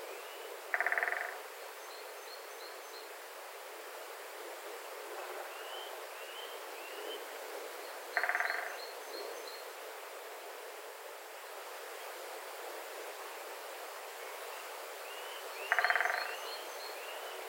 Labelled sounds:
Great Spotted Woodpecker (Dendrocopos major)
- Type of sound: drumming